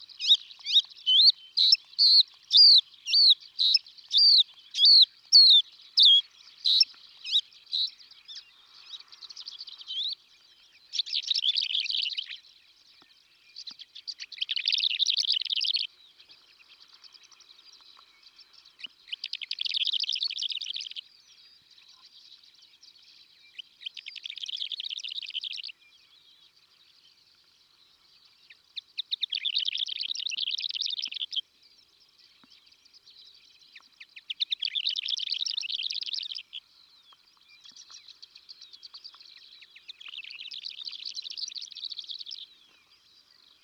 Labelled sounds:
Mediterranean Short-toed Lark (Alaudala rufescens)
- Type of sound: song
- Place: Campo de Belchite (near Codo), Zaragoza, Aragon, Spain
- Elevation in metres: 260
- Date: 2022-05-19 06:00